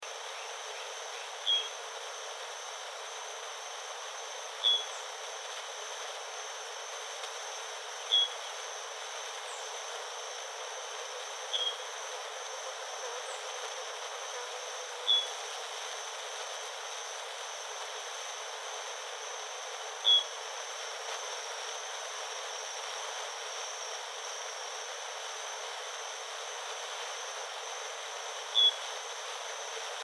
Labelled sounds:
Fiery-capped Manakin (Machaeropterus pyrocephalus)
- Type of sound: song
- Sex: male
- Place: Jauru, Mato Grosso, Brazil
- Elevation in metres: 500
- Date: 2014-03-25 11:00